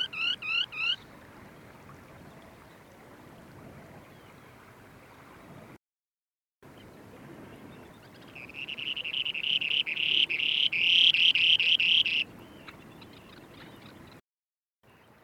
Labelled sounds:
Spoon-billed Sandpiper (Calidris pygmaea)